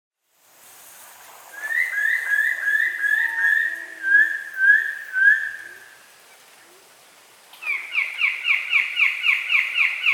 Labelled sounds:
Lesser Bird-of-paradise (Paradisaea minor)
- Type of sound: song
- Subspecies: minor
- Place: Nena River, West Sepik Province, Papua New Guinea
- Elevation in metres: 340
- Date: 2010-02-04 12:20
- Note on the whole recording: Among at least four males at lek